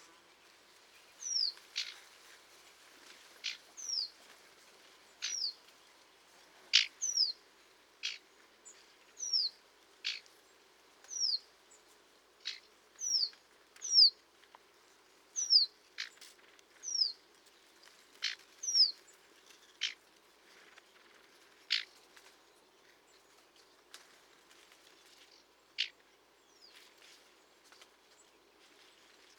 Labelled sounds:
Common Reed Bunting (Emberiza schoeniclus)
- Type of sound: alarm call